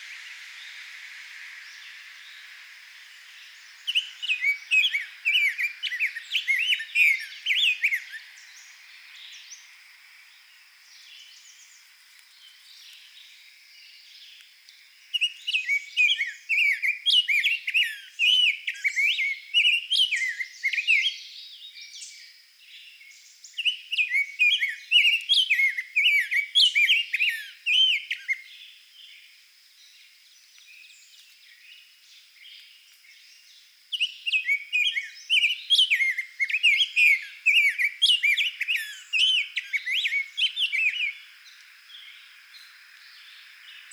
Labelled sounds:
Rose-breasted Grosbeak (Pheucticus ludovicianus)
- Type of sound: song